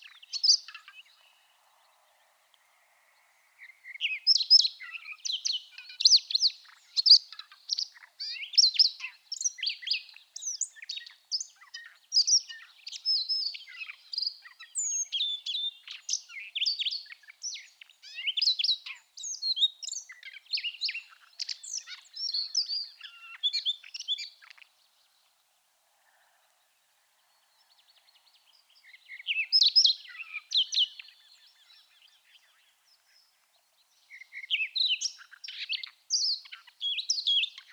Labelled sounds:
Siberian Rubythroat (Calliope calliope)
- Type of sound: song